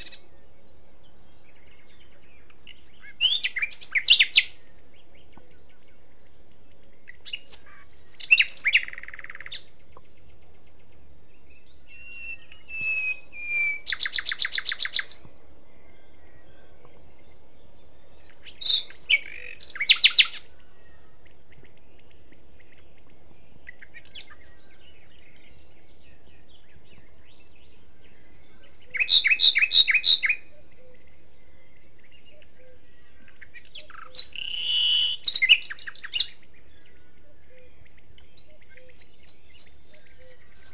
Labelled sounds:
Common Nightingale (Luscinia megarhynchos)